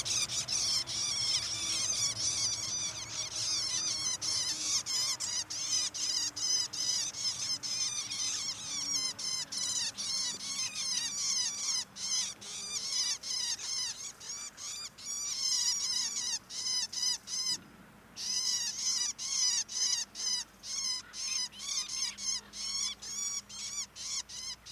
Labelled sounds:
Red-backed Shrike (Lanius collurio)